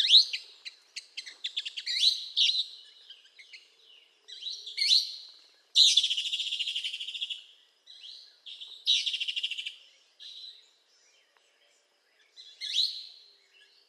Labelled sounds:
Thick-billed Kingbird (Tyrannus crassirostris)
- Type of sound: call